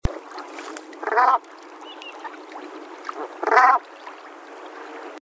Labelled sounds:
Brant Goose (Branta bernicla)
- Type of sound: alarm call
- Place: Brigantine National Wildlife Refuge, NJ, United States
- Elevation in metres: 0
- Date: 2009-11-08